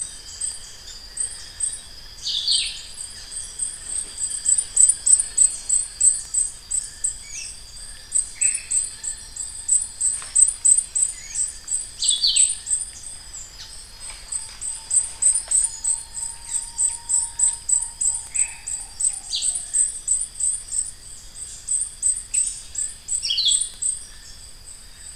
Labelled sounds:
Violet-headed Hummingbird (Klais guimeti)
- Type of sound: song
- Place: Palmichal area, Carabobo, Venezuela
- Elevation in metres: 600
- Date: 2000-08-13 07:00
- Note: ID certainty 100%. (Archiv. tape 116 side A track 20 seq. A)